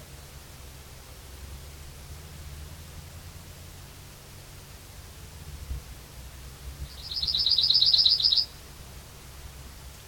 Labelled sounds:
Cirl Bunting (Emberiza cirlus)
- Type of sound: song